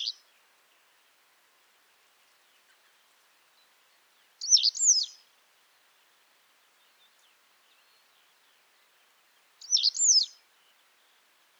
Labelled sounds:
Citrine Wagtail (Motacilla citreola)
- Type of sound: song